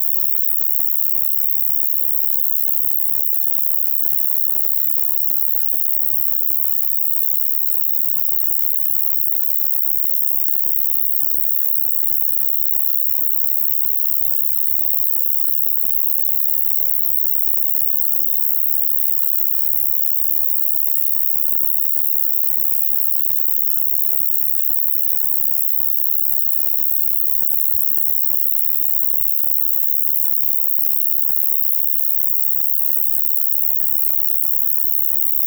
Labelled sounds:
Roesel’s Bush-cricket (Roeseliana roeselii)
- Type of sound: calling song